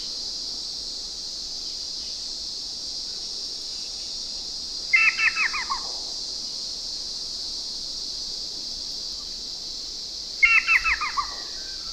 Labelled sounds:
Giant Coua (Coua gigas)
- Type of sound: song